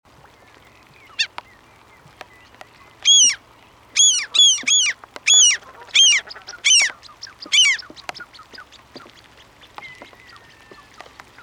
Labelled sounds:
Common Gull (Larus canus)
- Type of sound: alarm call, call
- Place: Udale, Ros an Ear, Na Gàidhealtachd, Scotland, United Kingdom
- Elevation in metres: 0
- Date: 2020-06-02 13:53